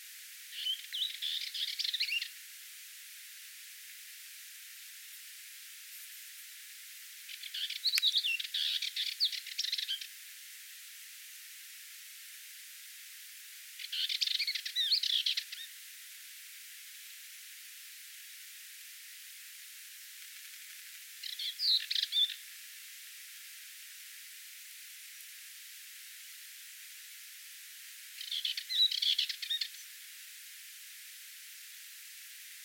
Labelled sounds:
Dartford Warbler (Curruca undata)
- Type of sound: song
- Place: Loro Ciuffenna, Provincia di Arezzo, Toscana, Italy
- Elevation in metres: 800
- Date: 2017-02-12 08:30